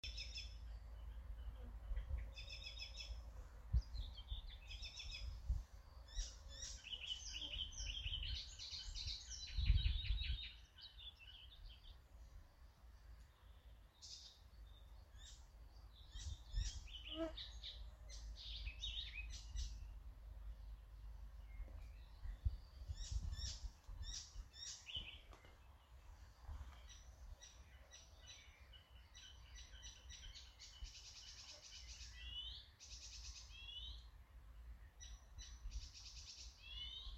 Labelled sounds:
Icterine Warbler (Hippolais icterina)
- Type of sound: song
- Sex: male
- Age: adult
- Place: Hjälstaviken Stora Parnassen, Sweden
- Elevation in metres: 2
- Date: 2023-06-18 12:30